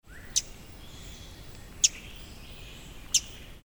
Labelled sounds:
Wilson's Warbler (Cardellina pusilla)
- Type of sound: call
- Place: Cougar Mountain, King Co., WA, United States
- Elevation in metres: 411
- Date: 2009-07-08 9:10